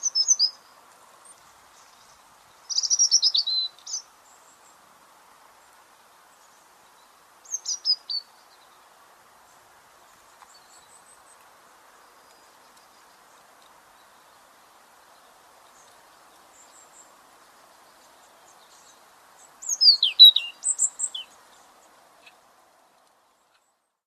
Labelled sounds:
European Robin (Erithacus rubecula)
- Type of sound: song